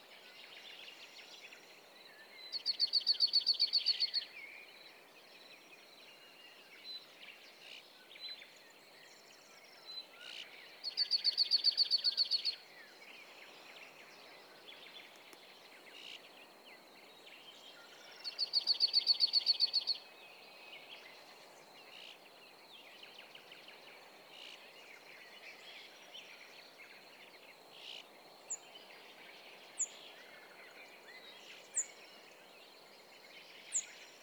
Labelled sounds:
Cirl Bunting (Emberiza cirlus)